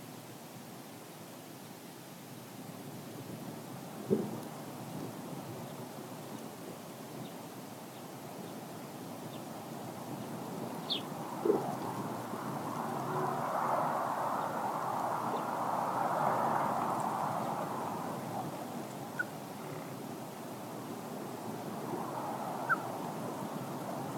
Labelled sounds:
Eurasian Tree Sparrow (Passer montanus)
- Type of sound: call